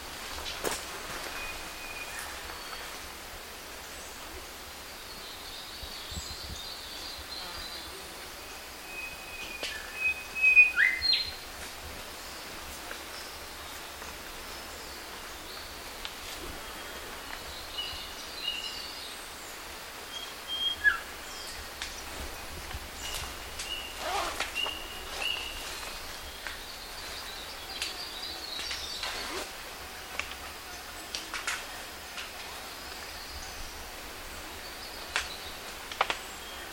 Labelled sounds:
Sulphur-vented Whistler (Pachycephala sulfuriventer)
- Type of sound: song